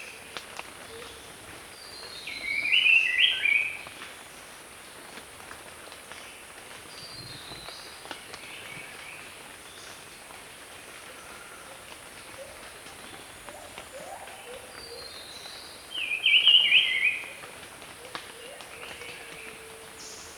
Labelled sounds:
Brown-cheeked Fulvetta (Alcippe poioicephala)
- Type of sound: song